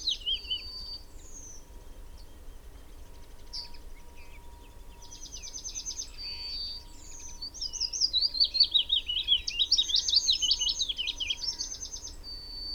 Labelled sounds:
Willow Warbler (Phylloscopus trochilus)
- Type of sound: song